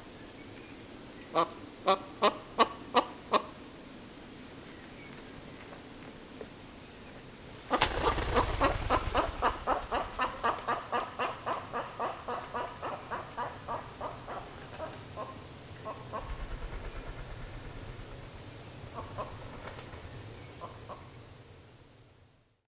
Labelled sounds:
Western Capercaillie (Tetrao urogallus)
- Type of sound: call